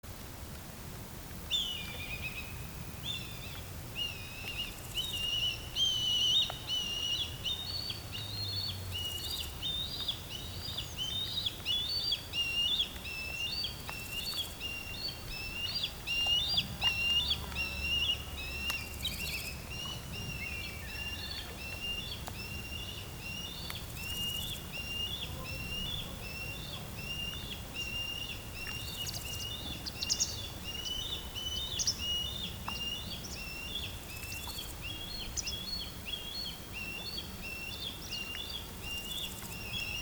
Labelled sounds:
Black Kite (Milvus migrans)
- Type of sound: begging call, call
- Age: juvenile
- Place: Yurinskiy Rayon, Mari El Republic, Russian Federation
- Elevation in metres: 70
- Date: 2019-08-21 10:30